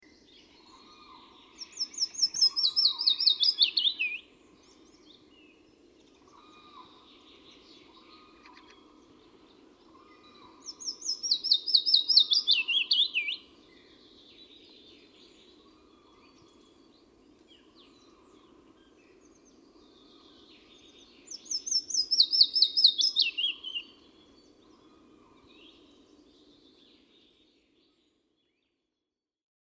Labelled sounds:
Willow Warbler (Phylloscopus trochilus)
- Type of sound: song
- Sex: male
- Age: adult
- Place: Åsnes, Hedmark, Norway
- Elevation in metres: 220
- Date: 2022-05-05 07:55